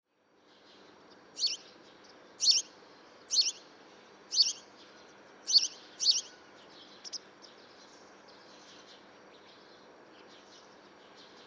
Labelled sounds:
House Sparrow (Passer domesticus)
- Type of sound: song
- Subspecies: hyrcanus
- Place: Babolsar, Mazandaran Province, Iran
- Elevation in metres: -20
- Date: 2017-04-17 06:53